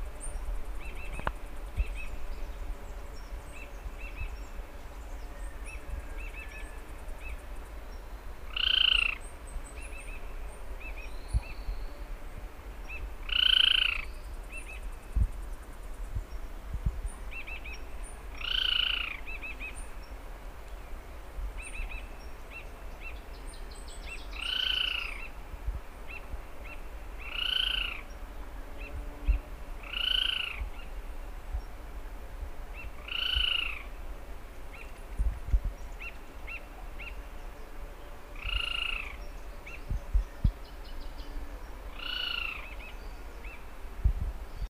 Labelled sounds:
Pale-bellied Tapaculo (Scytalopus griseicollis)
- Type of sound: call